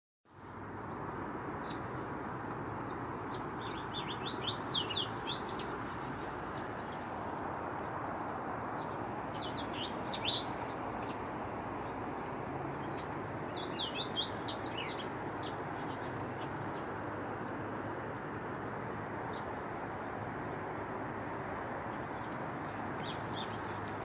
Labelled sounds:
Red Fox Sparrow (Passerella iliaca)
- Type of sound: song
- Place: Vancouver Island (near Victoria), Capital, British Columbia, Canada
- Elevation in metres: 20
- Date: 2021-11-14 10:00